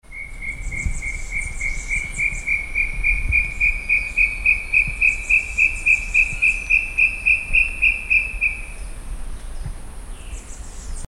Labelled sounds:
Brown Tinamou (Crypturellus obsoletus)
- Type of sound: song
- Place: Fazenda Montanhas do Japí, Serra do Japí, Jundiai, São Paulo State, Brazil
- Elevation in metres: 900
- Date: 2007-09-27 09:00